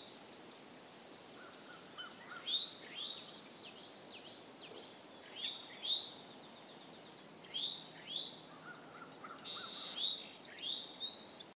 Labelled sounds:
Eastern Towhee (Pipilo erythrophthalmus)
- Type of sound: song